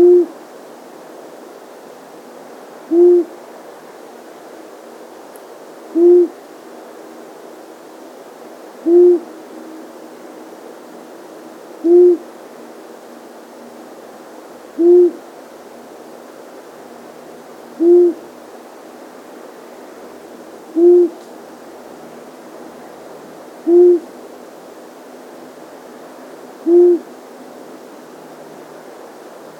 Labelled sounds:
Long-eared Owl (Asio otus)
- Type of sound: song